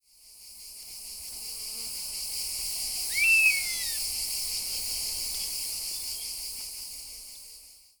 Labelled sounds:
European Honey Buzzard (Pernis apivorus)
- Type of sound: flight call
- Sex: male
- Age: adult
- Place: Caloveto, Province of Cosenza, Calabria, Italy
- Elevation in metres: 500
- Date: 2023-07-11 11:22